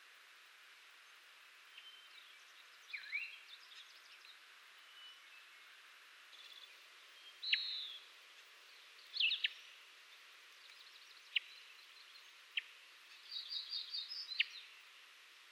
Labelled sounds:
Hepatic Tanager (Piranga hepatica)
- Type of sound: call